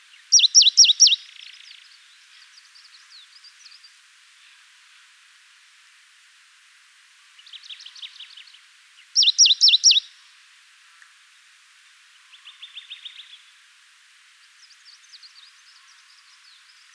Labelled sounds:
Dusky Warbler (Phylloscopus fuscatus)
- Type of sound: song
- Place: Baikal Ringing Station, Tankhoy, Irkutsk, Russian Federation
- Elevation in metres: 440
- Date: 2018-06-07 07:52